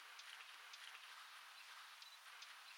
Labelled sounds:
Dusky Warbler (Phylloscopus fuscatus)
- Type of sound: call
- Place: Enschede, Enschede, Overijssel, Netherlands
- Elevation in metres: 20
- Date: 2016-01-26 10:30
- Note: compilation of three calls that were not called out directly after each-other. Not the best recording